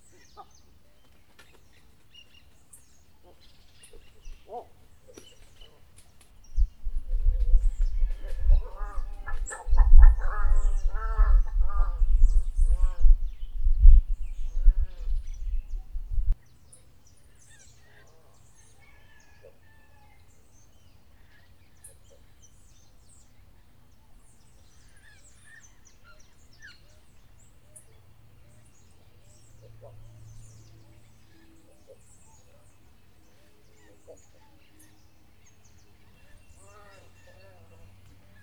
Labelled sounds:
Buff-necked Ibis (Theristicus caudatus)